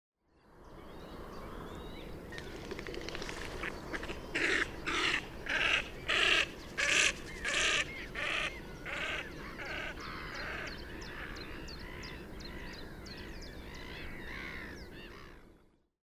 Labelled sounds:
Common Pochard (Aythya ferina)
- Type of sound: flight call
- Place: Zonhoven, Limburg, Vlaanderen, Belgium
- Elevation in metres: 40
- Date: 2021-03-30 09:00